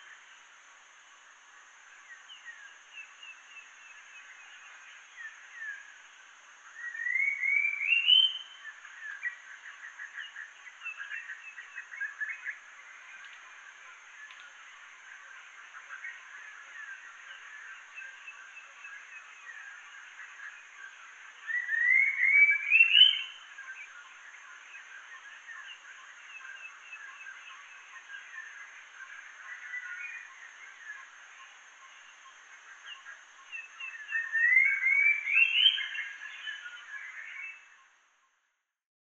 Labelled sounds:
Fraser's Rufous Thrush (Stizorhina fraseri)